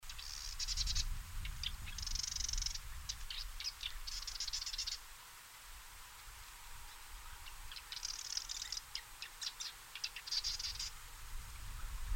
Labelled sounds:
Marsh Wren (Cistothorus palustris)
- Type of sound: song
- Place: Salton Sea, Imperial County, California, United States
- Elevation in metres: -70
- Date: 2016-08-21 09:00